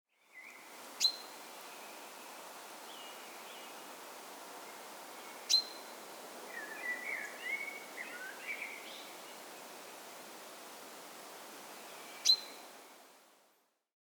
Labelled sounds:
Common Chaffinch (Fringilla coelebs)
- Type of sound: call
- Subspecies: transcaspia
- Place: Khakestar, Razavi Khorasan Province, Iran
- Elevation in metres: 1600
- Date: 2022-05-02 11:20